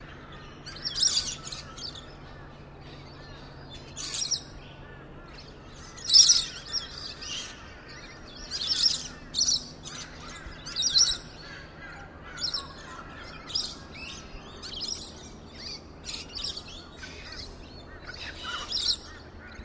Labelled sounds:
Scaly-breasted Lorikeet (Trichoglossus chlorolepidotus)
- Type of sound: call
- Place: Anstead Bushland Reserve, Australia
- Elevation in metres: 100
- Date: 2011-08-03